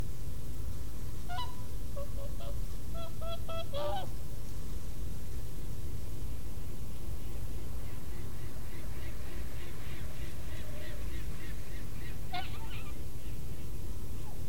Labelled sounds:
Whooper Swan (Cygnus cygnus)
- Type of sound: flight call, nocturnal flight call
- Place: Great Britain (near Hunmanby), North Yorkshire, England, United Kingdom
- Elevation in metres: 60
- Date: 2021-11-07 22:54